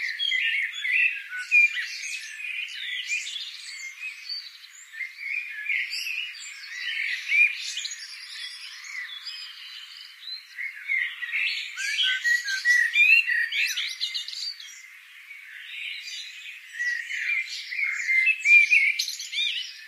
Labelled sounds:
Common Blackbird (Turdus merula)
- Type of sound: song